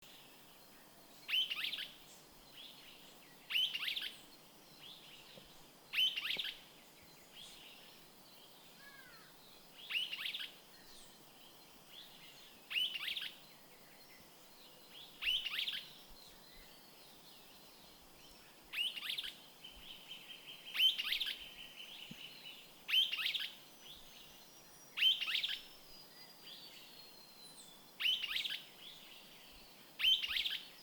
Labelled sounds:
Streaked Flycatcher (Myiodynastes maculatus)
- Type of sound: song
- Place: Monte Alegre, Telêmaco Borba, Paraná, Brazil
- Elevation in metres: 850
- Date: 2014-02-20 06:00
- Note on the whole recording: FCF0869 - Fonoteca Casa da Floresta